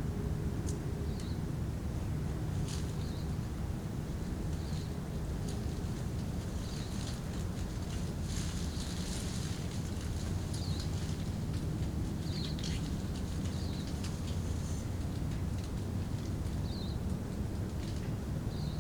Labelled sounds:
Silvereye (Zosterops lateralis)
- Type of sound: nocturnal flight call